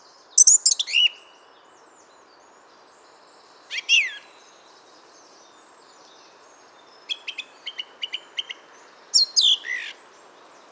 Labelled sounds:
Song Thrush (Turdus philomelos)
- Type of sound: song